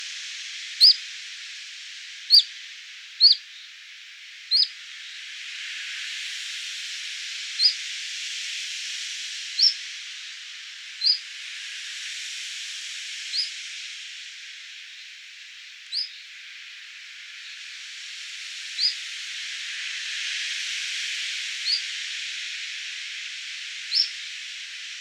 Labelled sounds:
Common Chiffchaff (Phylloscopus collybita)
- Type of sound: call, sweeo call
- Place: Aix-en-Provence, Bouches-du-Rhône, Provence-Alpes-Côte d'Azur, France
- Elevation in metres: 160
- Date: 2020-04-03 08:00